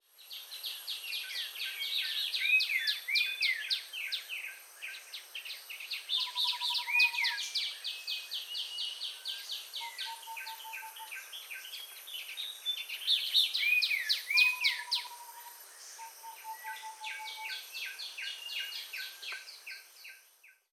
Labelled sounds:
Sooty-capped Babbler (Malacopteron affine)
- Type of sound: duet
- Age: adult
- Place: San Kala Khiri national park, Thailand
- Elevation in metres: 100
- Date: 2023-05-20 10:00